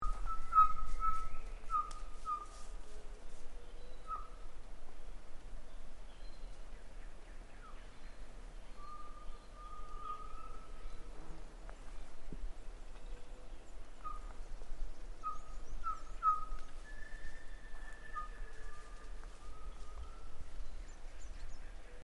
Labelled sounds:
Undulated Tinamou (Crypturellus undulatus)
- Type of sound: call
- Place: Pantanal Wildlife Center, MT, Brazil
- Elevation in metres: 110
- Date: 2011-09-01 16:45
- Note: What I refer to as "evasion calls", as I only heard them when the bird was trying to run away from me as I walked around the woodland. Habitat is tropical deciduous woodland in dry season